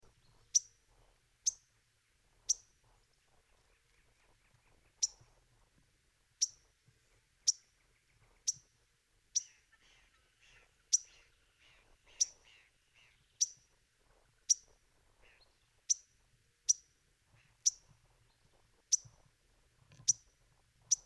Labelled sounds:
Rose-bellied Bunting (Passerina rositae)
- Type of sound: call
- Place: Canal Principal, Juchitán de Zaragoza, Oaxaca, Mexico
- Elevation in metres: 70
- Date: 2021-12-18 08:00